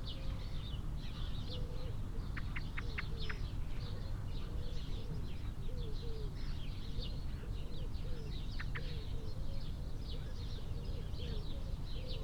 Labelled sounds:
Common Blackbird (Turdus merula)
- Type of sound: call